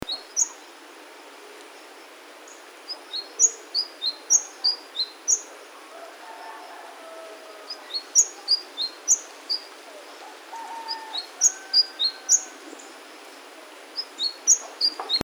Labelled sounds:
Flame-breasted Sunbird (Cinnyris solaris)
- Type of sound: song
- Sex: male
- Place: Flores, East of Labuanbajo, Indonesia
- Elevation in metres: 360
- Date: 2012-08-15 16:10
- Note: In agricultural landscape with some degraded forest patches. Same male as XC121481